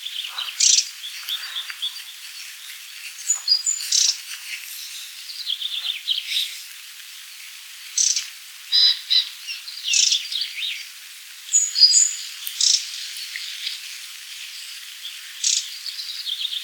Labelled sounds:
Moltoni's Warbler (Curruca subalpina)
- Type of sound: call
- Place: Hyères, Var, Provence-Alpes-Côte d'Azur, France
- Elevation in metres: 40
- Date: 2017-04-26 08:00